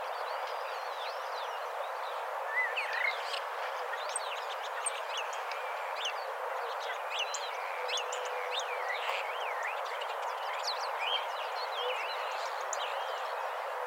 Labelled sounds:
Spotless Starling (Sturnus unicolor)
- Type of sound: song